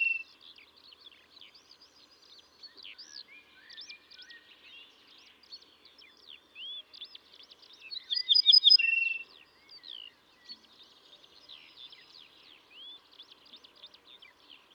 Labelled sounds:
Ortolan Bunting (Emberiza hortulana)
- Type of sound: song